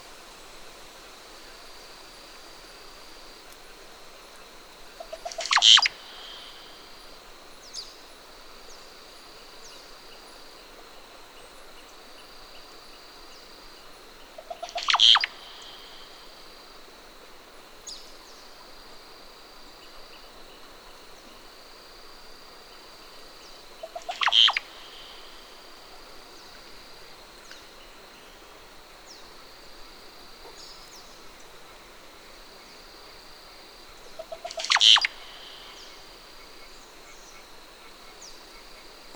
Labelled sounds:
Dusky-green Oropendola (Psarocolius atrovirens)
- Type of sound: song